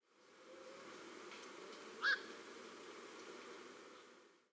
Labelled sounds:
Black-crowned Night Heron (Nycticorax nycticorax)
- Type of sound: nocturnal flight call
- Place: Coulaines, Sarthe, Pays de la Loire, France
- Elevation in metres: 50
- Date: 2021-07-28 01:00